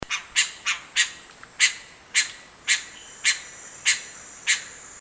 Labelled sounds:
Black-and-red Broadbill (Cymbirhynchus macrorhynchos)
- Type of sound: call
- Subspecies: malaccensis
- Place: Kaeng Krachan National Park, KM 7-12, Phetchaburi, Thailand
- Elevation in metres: 340
- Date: 2012-12-15 10:35
- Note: Along road around km 12 (location marker not exact). Single bird (of a pair present) calling from understory next to road